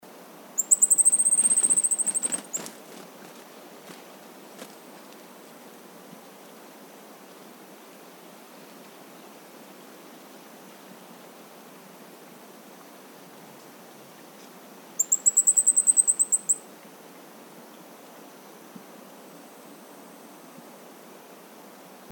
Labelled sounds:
Green-and-black Fruiteater (Pipreola riefferii)
- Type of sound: song
- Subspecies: occidentalis
- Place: Tandayapa Valley, Pichincha, Ecuador
- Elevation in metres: 1900
- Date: 2000-12-07 12:00
- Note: Song and wing whirs